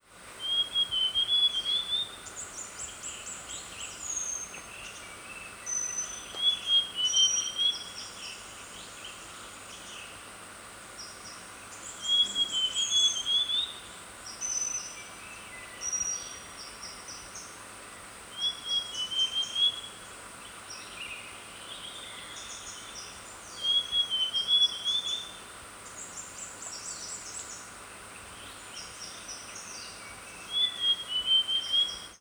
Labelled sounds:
Pale Blue Flycatcher (Cyornis unicolor)
- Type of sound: call, song
- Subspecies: diaoluoensis
- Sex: male
- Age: adult
- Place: Cisarua, Bogor Regency, West Java, Indonesia
- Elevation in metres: 1300
- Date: 2023-10-07 09:30